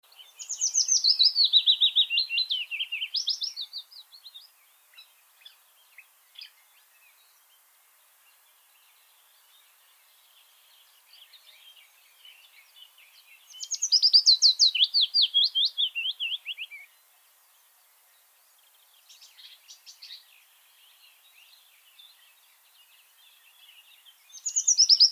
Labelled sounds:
Willow Warbler (Phylloscopus trochilus)
- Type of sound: song
- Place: Murnauer Moos, Ramsach W Ähndl, near Murnau am Staffelsee, Garmisch-Partenkirchen, Oberbayern, Bayern, Germany
- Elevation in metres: 600
- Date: 2018-06-15 06:49
- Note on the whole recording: sings strophes with distinctive long endings